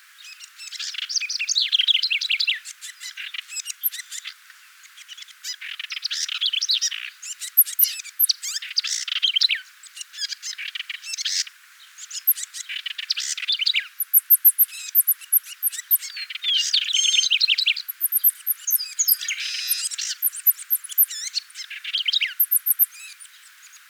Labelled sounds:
House Wren (Troglodytes aedon)